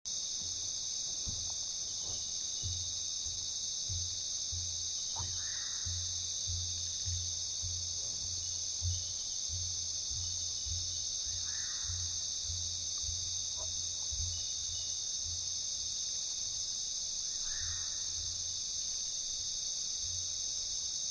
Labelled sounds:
Pauraque (Nyctidromus albicollis)